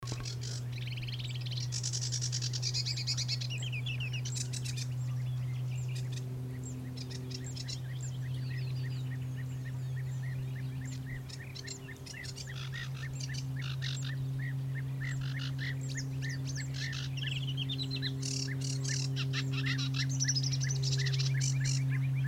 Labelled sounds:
Sedge Warbler (Acrocephalus schoenobaenus)
- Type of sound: song
- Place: L'Alt Empordà (near Castelló d'Empúries), Girona, Catalonia, Spain
- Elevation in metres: 0
- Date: 2014-05-03 09:30